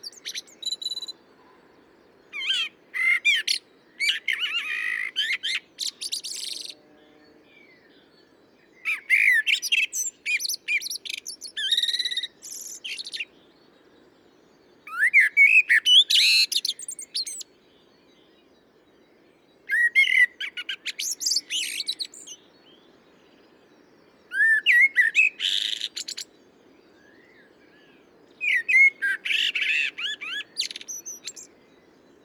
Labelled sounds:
Common Blackbird (Turdus merula)
- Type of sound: song